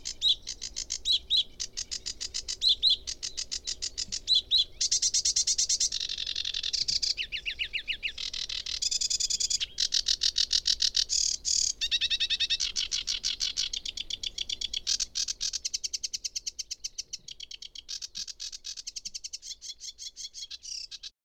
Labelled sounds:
Sedge Warbler (Acrocephalus schoenobaenus)
- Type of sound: song